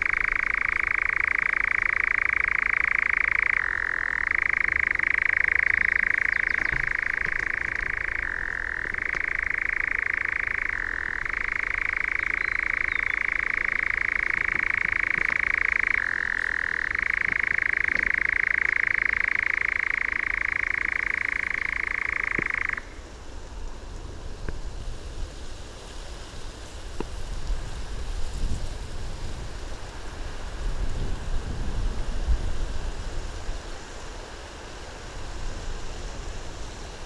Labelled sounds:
European Nightjar (Caprimulgus europaeus)